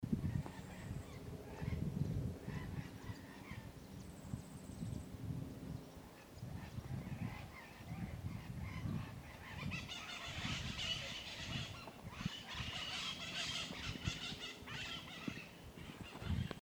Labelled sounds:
Finsch's Parakeet (Psittacara finschi)
- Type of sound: song
- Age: adult
- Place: Alto Barrantes, Calle Varela, San Ramón, Provincia de Alajuela, Costa Rica
- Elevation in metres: 1200
- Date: 2020-05-20 08:00